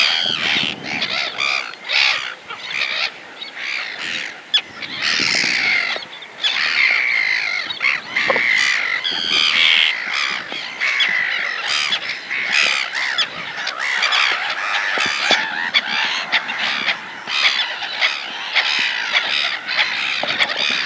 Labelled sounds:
Black-headed Gull (Chroicocephalus ridibundus)
- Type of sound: alarm call
- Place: Kstovsky District, Nizhegorodskaya oblast', Russian Federation
- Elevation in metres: 70
- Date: 2020-06-07 15:58